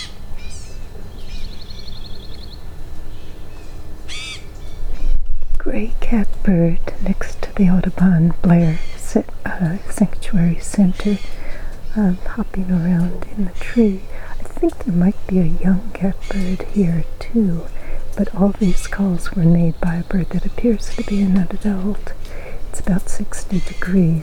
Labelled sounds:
Grey Catbird (Dumetella carolinensis)
- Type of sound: call